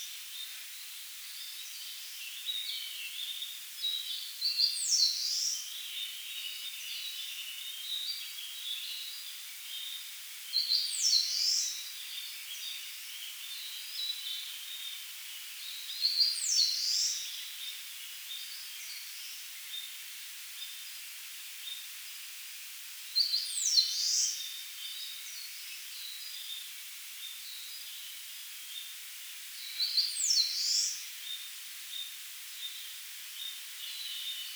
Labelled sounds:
Eastern Crowned Warbler (Phylloscopus coronatus)
- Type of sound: song